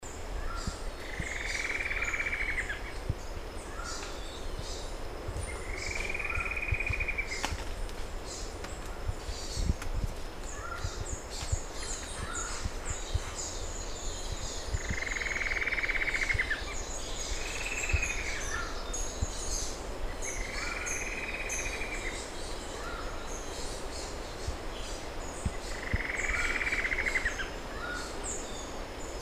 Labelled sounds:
Black-capped Antwren (Herpsilochmus atricapillus)
- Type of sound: song
- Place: Pernambuco, Brazil
- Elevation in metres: 460
- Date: 2012-11-29 08:00